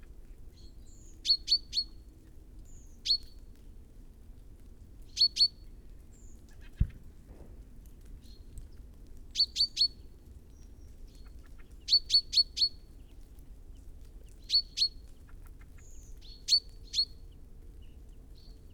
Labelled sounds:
Common Chaffinch (Fringilla coelebs)
- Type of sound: call